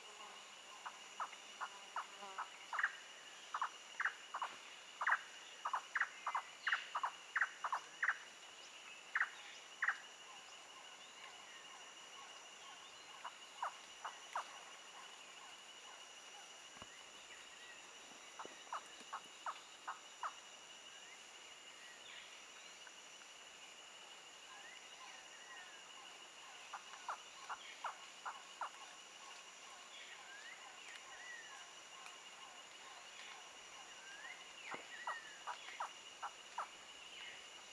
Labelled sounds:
Manu Antbird (Cercomacra manu)